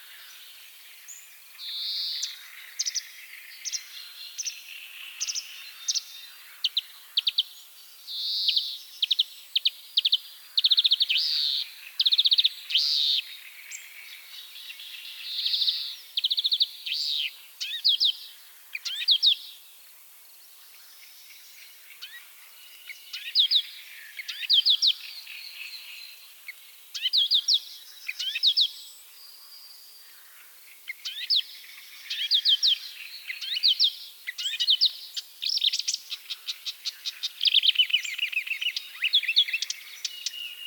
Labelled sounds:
Marsh Warbler (Acrocephalus palustris)
- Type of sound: song
- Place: near Finning, Landsberg/Lech, Oberbayern, Bayern, Germany
- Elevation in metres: 650
- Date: 2017-06-24 05:51